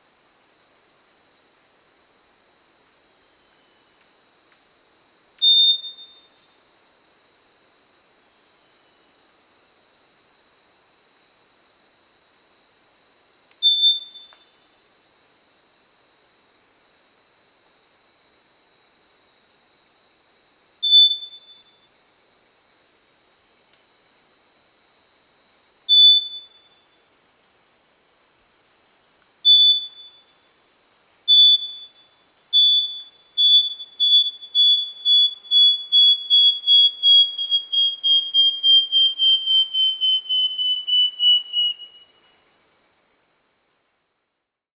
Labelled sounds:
Wing-banded Wren (Microcerculus bambla)
- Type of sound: song